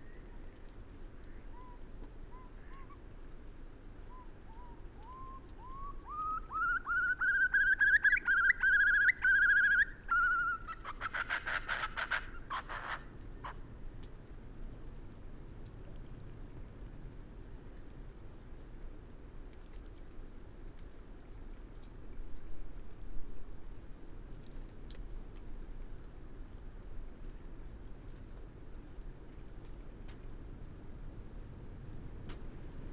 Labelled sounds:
Eurasian Curlew (Numenius arquata)